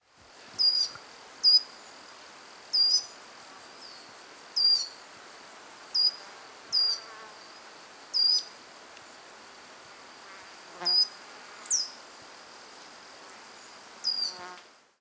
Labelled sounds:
Coal Tit (Periparus ater)
- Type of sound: call
- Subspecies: vieirae
- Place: Sierra Norte (near Rascafría), Madrid, Comunidad de Madrid, Spain
- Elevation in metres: 1500
- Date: 2018-08-02 11:00